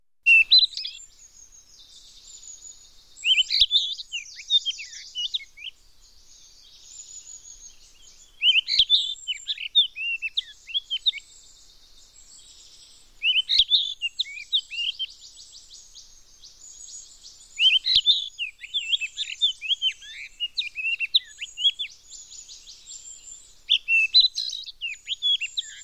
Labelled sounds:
Green-backed Flycatcher (Ficedula elisae)
- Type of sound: song
- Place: Pangquangou National Nature Reserve, Shanxi, China
- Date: 1993-06-07 07:00